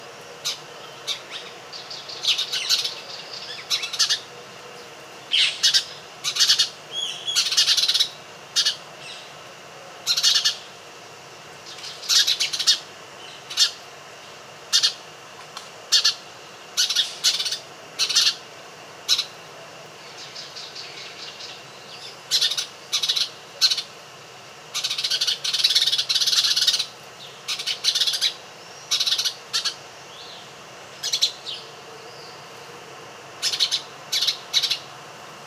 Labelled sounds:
Eurasian Tree Sparrow (Passer montanus)
- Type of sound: call
- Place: Montpellier, Hérault, Occitanie, France
- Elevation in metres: 40
- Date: 2023-07-12 07:59